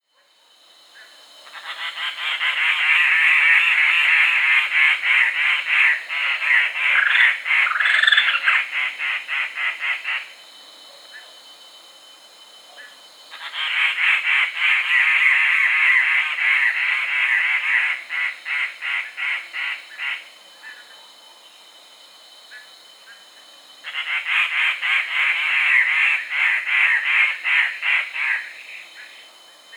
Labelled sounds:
Grey Treepie (Dendrocitta formosae)
- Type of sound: call
- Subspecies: himalayana
- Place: Back to Nature Eco Resort - Pokhara, Kaski, Gandaki Province, Nepal
- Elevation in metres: 1030
- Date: 2023-11-01 11:39